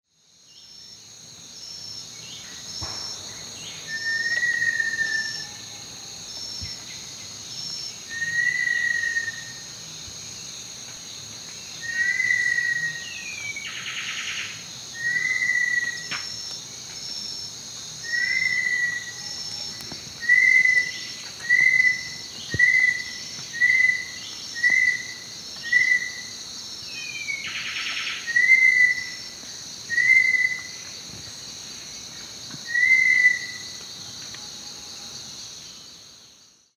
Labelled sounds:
Little Tinamou (Crypturellus soui)
- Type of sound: song
- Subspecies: nigriceps
- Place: Pastaza: Canelos, Ecuador
- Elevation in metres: 500
- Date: 1996-09-19 8:07